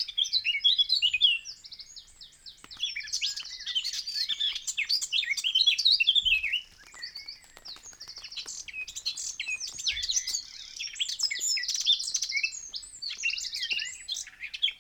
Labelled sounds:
Eurasian Blackcap (Sylvia atricapilla)
- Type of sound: song